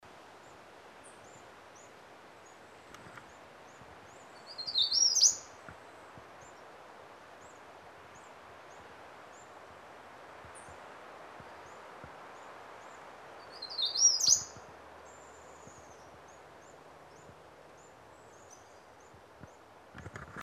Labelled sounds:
Isthmian Wren (Cantorchilus elutus)
- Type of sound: song
- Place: Panama Altos del Torreón, Altos de Cerro Azul20, Panama
- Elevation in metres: 800
- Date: 2013-03-16 09:20